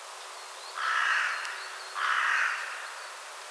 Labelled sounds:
Carrion Crow (Corvus corone)
- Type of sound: call
- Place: Baikal Ringing Station, Tankhoy, Irkutsk, Russian Federation
- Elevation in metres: 440
- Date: 2018-05-24 06:47